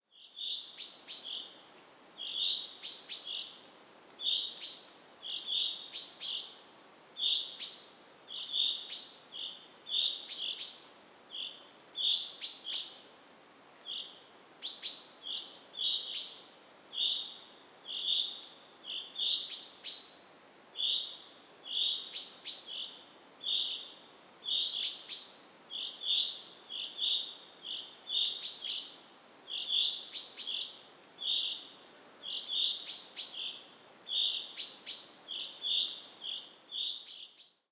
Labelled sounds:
Common Chaffinch (Fringilla coelebs)
- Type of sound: alarm call, call
- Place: Białowieża Forest (near Stare Masiewo), Hajnówka County, Podlaskie Voivodeship, Poland
- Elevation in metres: 170
- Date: 2021-07-24 12:13